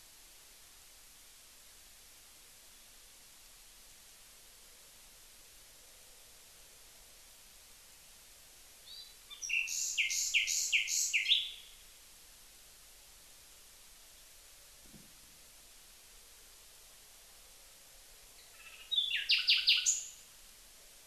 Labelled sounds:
Common Nightingale (Luscinia megarhynchos)
- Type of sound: song